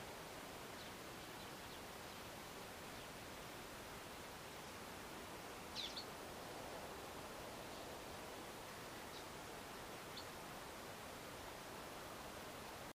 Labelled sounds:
Common Waxbill (Estrilda astrild)
- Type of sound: call